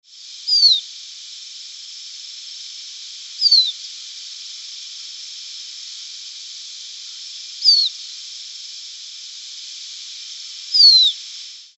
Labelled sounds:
Variable Oriole (Icterus pyrrhopterus)
- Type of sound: song
- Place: Colonia Pellegrini-Laguna Ibera, Corrientes, Argentina
- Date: 2003-02-16